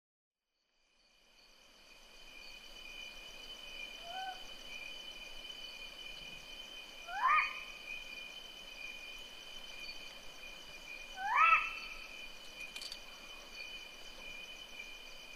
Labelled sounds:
Little Owl (Athene noctua)
- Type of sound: call, flight call, song
- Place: Khasur, Dhofar Governorate, Oman
- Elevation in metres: 260
- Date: 2023-01-25 19:00